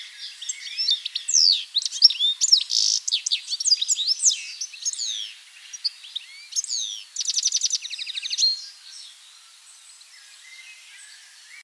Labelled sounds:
European Goldfinch (Carduelis carduelis)
- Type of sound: song